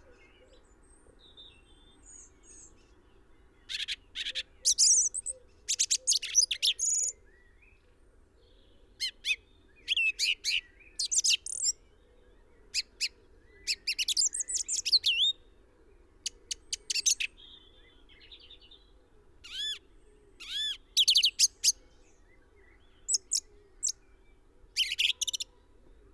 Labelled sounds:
Song Thrush (Turdus philomelos)
- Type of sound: song